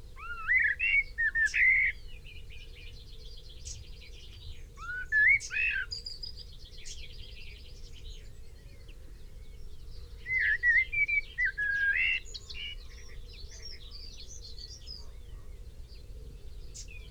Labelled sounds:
Common Blackbird (Turdus merula)
- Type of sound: song